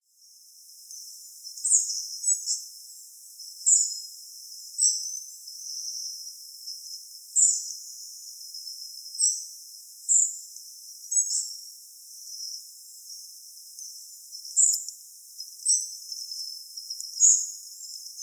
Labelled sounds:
Spotted Flycatcher (Muscicapa striata)
- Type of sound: song
- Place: Riesewohld, Dithmarschen, Schleswig-Holstein, VI, Germany
- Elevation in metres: 60
- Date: 2013-06-04 05:32
- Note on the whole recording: Sound trapped in mixed dedicuous forest. Lower frequencies filtered out, a smaller part omitted because of "remains" of other bird's voices